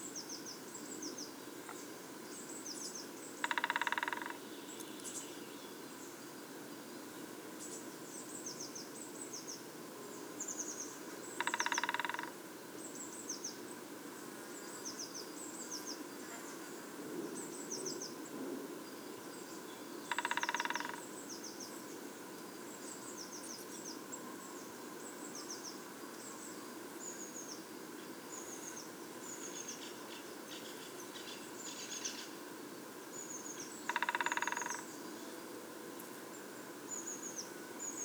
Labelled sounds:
Great Spotted Woodpecker (Dendrocopos major)